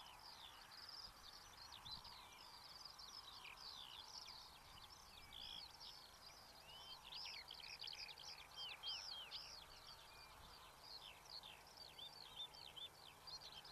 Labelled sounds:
Common Redshank (Tringa totanus)